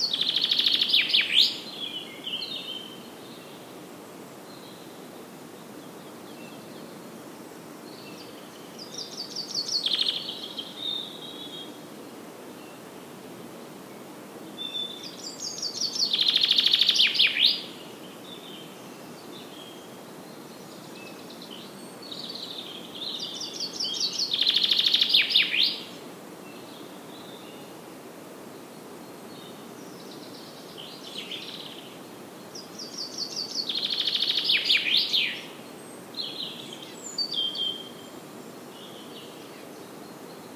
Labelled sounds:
Common Chaffinch (Fringilla coelebs)
- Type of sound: song